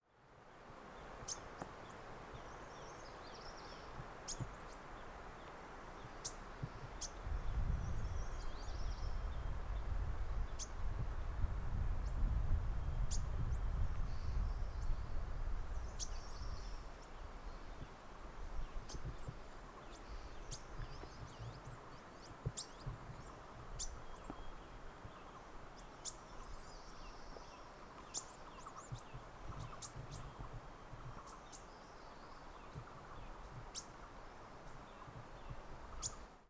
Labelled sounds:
Mrs. Gould's Sunbird (Aethopyga gouldiae)
- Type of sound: call
- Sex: female, male
- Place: Road above Da Tien restaurant, Vietnam
- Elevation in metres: 1400
- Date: 2019-12-31 08:30
- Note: Calls from two males and a female feeding on roadside blossom